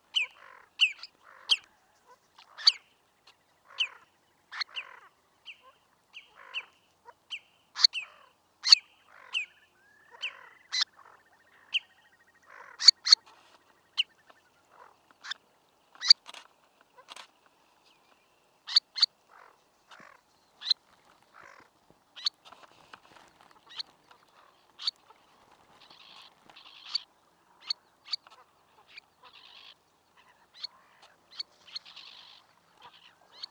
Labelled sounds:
Tufted Duck (Aythya fuligula)
- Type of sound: call
- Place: Reykhólar, Westfjords Region, Iceland
- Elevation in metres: 10
- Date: 2018-07-19 05:00